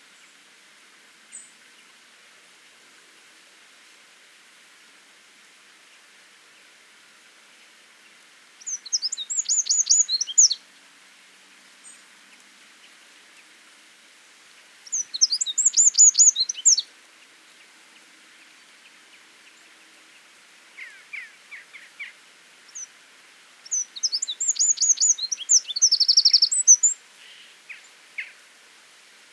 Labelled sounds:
Eurasian Wren (Troglodytes troglodytes)
- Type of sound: song